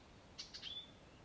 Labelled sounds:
Icterine Warbler (Hippolais icterina)
- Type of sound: call
- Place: Gmina Bojanowo (near Gościejewice), Powiat rawicki, Wielkopolskie, Poland
- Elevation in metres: 100
- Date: 2021-06-21 07:19
- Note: Small mixed wood patch in farmland. Recorder Zoom H1n. No edit